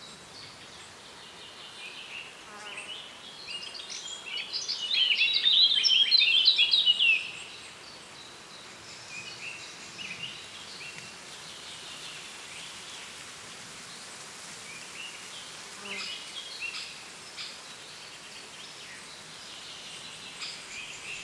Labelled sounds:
Eurasian Blackcap (Sylvia atricapilla)
- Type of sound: song